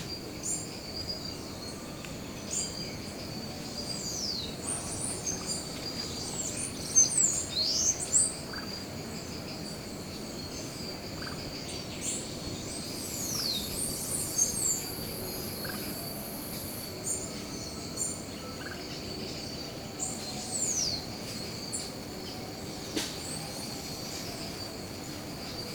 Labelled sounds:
Bananaquit (Coereba flaveola)
- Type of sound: song